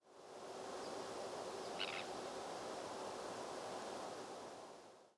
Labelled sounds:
Sandwich Tern (Thalasseus sandvicensis)
- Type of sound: nocturnal flight call
- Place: Tarnos, Landes, Nouvelle-Aquitaine, France
- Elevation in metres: 40
- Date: 2023-04-27 04:55